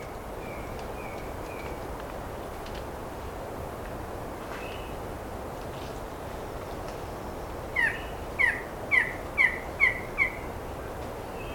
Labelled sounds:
Uniform Antshrike (Thamnophilus unicolor)